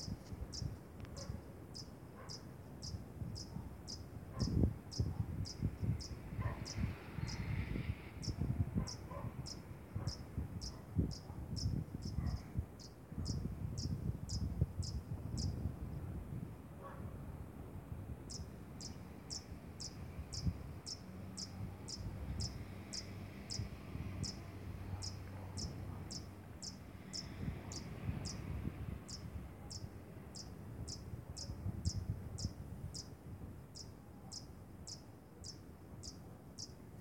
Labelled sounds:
Sparkling Violetear (Colibri coruscans)
- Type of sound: song